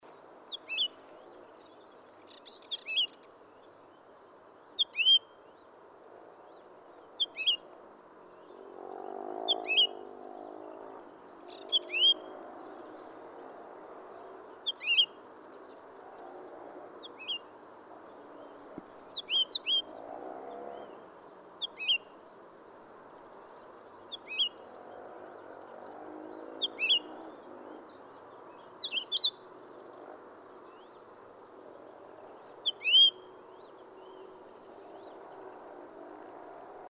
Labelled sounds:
Woodlark (Lullula arborea)
- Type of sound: call
- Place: Coll del Bruc, Anoia, Catalunya, Spain
- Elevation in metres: 650
- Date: 2019-04-07 09:30
- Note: Perched on a bush.Same bird as XC466355